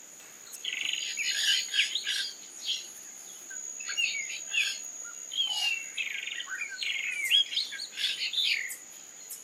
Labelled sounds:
Yellow-rumped Cacique (Cacicus cela)
- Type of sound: song
- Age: adult
- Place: Caturaí-Goiás Rio dos peixes, Brazil
- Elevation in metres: 700
- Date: 2023-05-25 10:02
- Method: in the hand